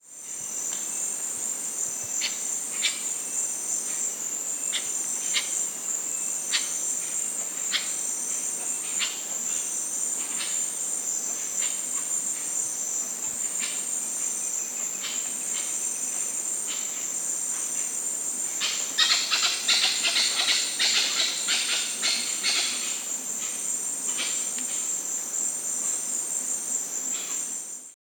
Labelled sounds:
Grey-winged Trumpeter (Psophia crepitans)
- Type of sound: call, flight call
- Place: Porto Alegre camp -- Biological Dynamics of Forest Fragments Project, Brazil
- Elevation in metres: 150
- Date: 2018-07-19 12:26